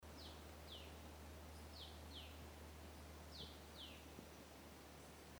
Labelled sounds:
White-throated Shrike-Tanager (Lanio leucothorax)
- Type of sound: song
- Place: Camino a Reserva Biológica Alberto Manuel Brenes, San Ramón, Provincia de Alajuela, Costa Rica
- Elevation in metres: 750
- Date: 2020-02-13 11:30
- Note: Only the last part of the song